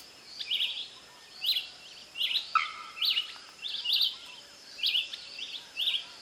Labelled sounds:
Chivi Vireo (Vireo chivi)
- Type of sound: song
- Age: adult
- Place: Porto Franco, Maranhão Ecopousada Brasil, Brazil
- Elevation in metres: 280
- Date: 2022-12-01 6:00
- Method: in the hand